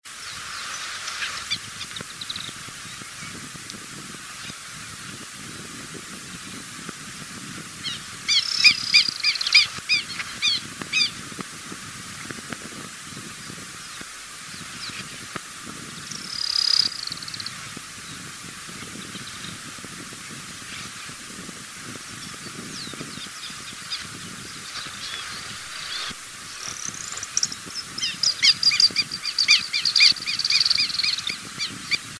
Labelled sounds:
Short-billed Canastero (Asthenes baeri)
- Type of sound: song
- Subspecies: baeri
- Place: Perdices, Gualeguaychú, Entre Ríos, Argentina
- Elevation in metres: 20
- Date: 2007-12-08